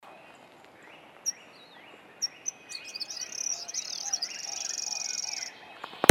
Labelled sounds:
Moreau's Sunbird (Cinnyris moreaui)
- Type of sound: song
- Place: Ukaguru Mts., Tanzania
- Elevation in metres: 1000
- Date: 2017-11-20 07:00